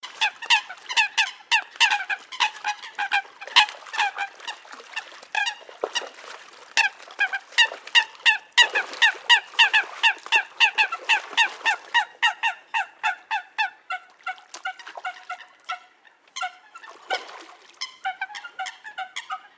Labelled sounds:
Eurasian Coot (Fulica atra)
- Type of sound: call
- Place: Chevroux, Broye-Vully, Vaud, Switzerland
- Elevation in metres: 440
- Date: 2018-03-07 13:30
- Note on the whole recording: various calls of excited birds